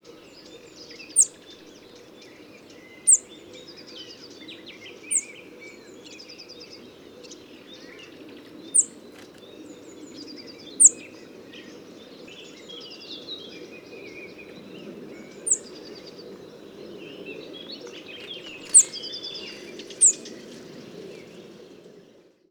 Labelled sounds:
Cirl Bunting (Emberiza cirlus)
- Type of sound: call
- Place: PN de Monfrague, Extremadura, Spain
- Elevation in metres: 280
- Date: 2013-04-05 08:45